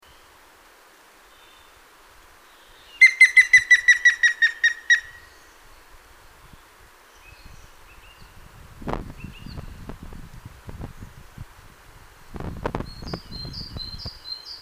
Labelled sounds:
Grey-headed Woodpecker (Picus canus)
- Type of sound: call, song
- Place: Okolice Tarnawy Niżnej - Fedkowski, Poland
- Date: 2011-04-01 14:00